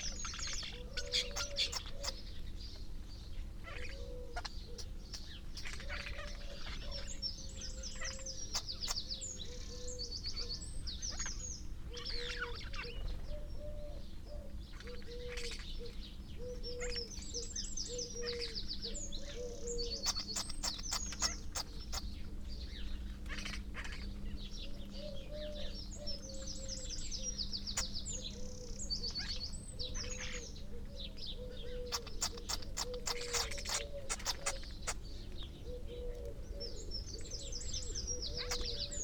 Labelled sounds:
Common Starling (Sturnus vulgaris)